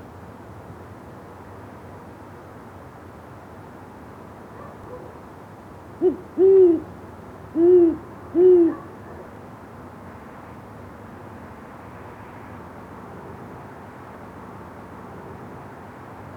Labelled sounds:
Great Horned Owl (Bubo virginianus)
- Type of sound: song